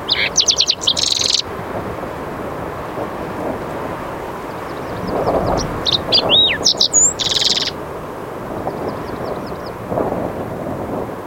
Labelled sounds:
Green-tailed Towhee (Pipilo chlorurus)
- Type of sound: song